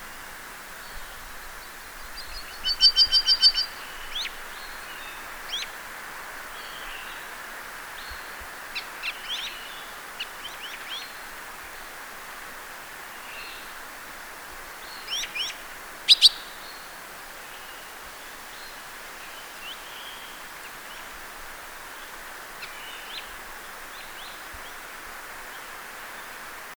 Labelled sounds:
Blue Swallow (Hirundo atrocaerulea)
- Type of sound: flight call